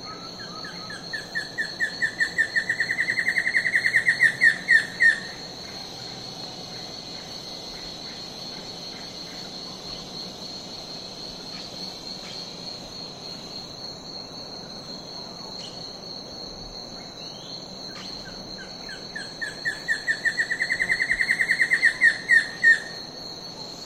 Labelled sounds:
Buff-throated Woodcreeper (Xiphorhynchus guttatus)
- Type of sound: song